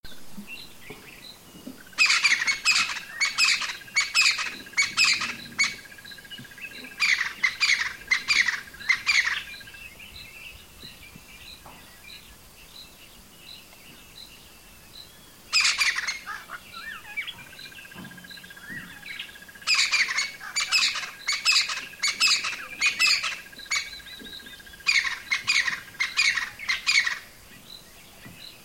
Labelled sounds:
Crested Francolin (Ortygornis sephaena)
- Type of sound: call
- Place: Kruger Park, Ehlanzeni, Mpumalanga, South Africa
- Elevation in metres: 200
- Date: 2015-12-19 05:30
- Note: Bird seen and heard walking around a campsite at about sunrise in summer